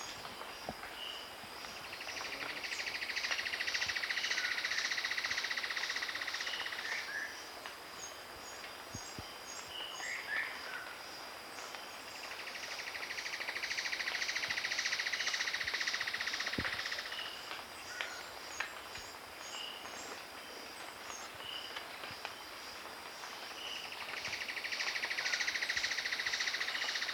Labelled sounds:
Alagoas Foliage-gleaner (Philydor novaesi)